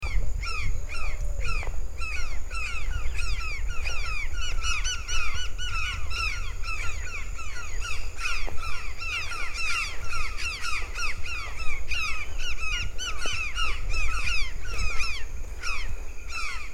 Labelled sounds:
Azure Jay (Cyanocorax caeruleus)
- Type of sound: song
- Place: Forestal Belga (Cruce Caballero), San Pedro, Misiones, Argentina
- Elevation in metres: 420
- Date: 2019-10-14 10:00
- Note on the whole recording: BLL524-18 "AVES ARGENTINAS/AOP Inventario Fauna"